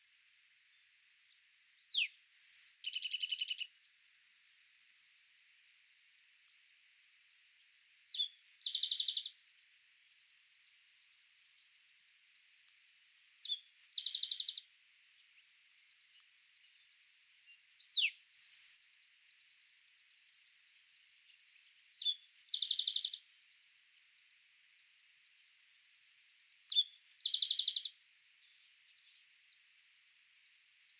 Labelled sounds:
Collared Towhee (Pipilo ocai)
- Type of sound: song
- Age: adult
- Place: San José Paso Nuevo, Xico, Veracruz, Mexico
- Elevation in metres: 2300
- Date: 2021-12-30 08:00
- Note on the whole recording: song playback (Merlin) used once, bird immediatly came out and start singing... playback stoped after bird appeared